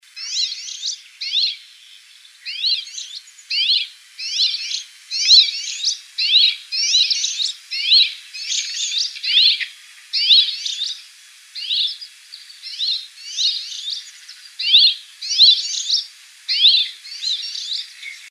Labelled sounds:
Rock Sparrow (Petronia petronia)
- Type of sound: call
- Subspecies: barbara
- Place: Oukaimeden, Morocco
- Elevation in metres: 2600
- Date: 2011-04-12